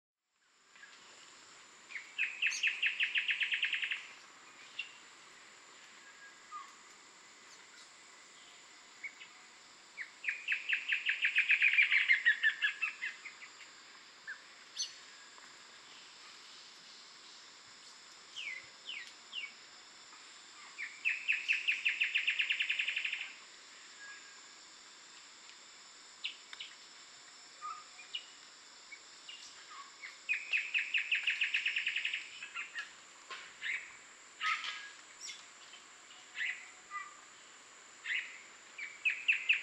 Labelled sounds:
Spot-tailed Antwren (Herpsilochmus sticturus)
- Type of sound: song
- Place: Mozeskreek area, W Suriname, Suriname
- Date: 2010-03-14